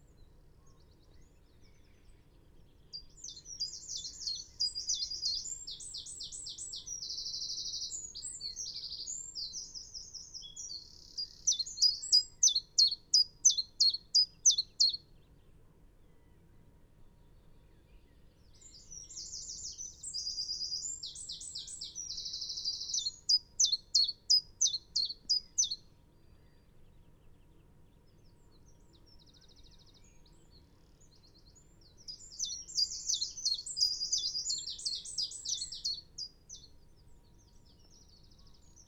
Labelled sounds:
Common Chiffchaff (Phylloscopus collybita)
- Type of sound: song